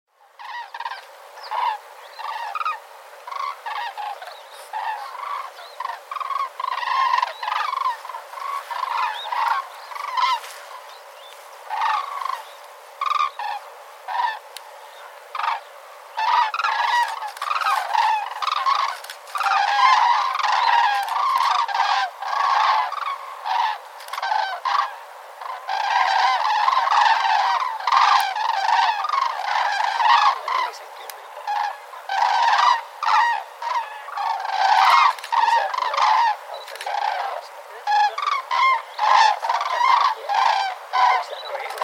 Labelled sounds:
Common Crane (Grus grus)
- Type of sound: flight call
- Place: Saltfjärden, Kirkkonummi, Uusimaa, Finland
- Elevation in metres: 0
- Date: 2016-08-29 19:10
- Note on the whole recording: Taken from birdwatching tower. Hundreds of cranes are landing to Saltfjärden's wetland